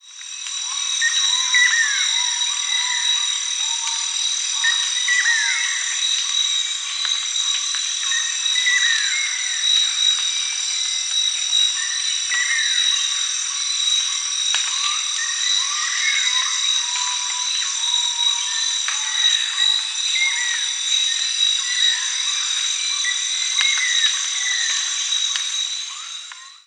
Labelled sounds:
Malaysian Eared Nightjar (Lyncornis temminckii)
- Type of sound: song
- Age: adult
- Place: Mersing (near Kahang), Johor, Malaysia
- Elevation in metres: 260
- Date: 2017-06-18 07:00